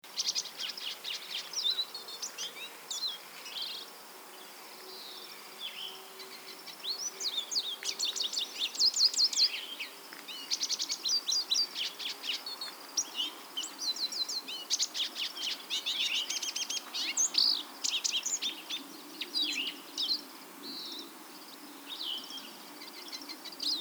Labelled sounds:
Lesser Goldfinch (Spinus psaltria)
- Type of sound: song
- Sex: male
- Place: Cheyenne Mountain State Park, El Paso County, Colorado, United States
- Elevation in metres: 2000
- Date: 2017-06-02 07:03
- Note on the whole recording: Male quietly singing to itself